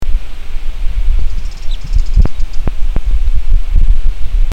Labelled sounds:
Sooty Swift (Cypseloides fumigatus)
- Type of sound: call
- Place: APA Capivari Monos, São Paulo, SP, Brazil
- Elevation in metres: 700
- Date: 2012-01-04 10:30